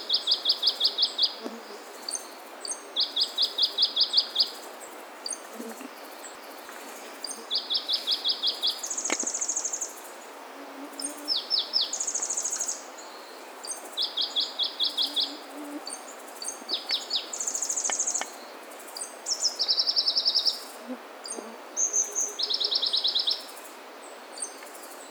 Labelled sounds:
Pallas's Leaf Warbler (Phylloscopus proregulus)
- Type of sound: song